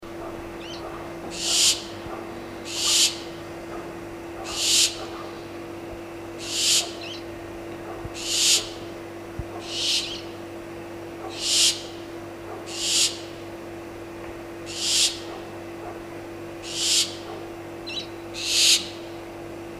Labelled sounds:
American Barn Owl (Tyto furcata)
- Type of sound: song
- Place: Olmue, Chile